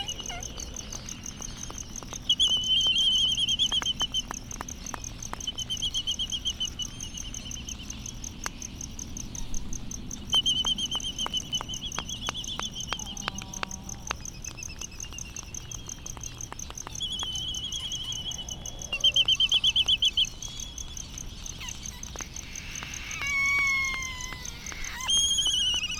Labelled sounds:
Laysan Albatross (Phoebastria immutabilis)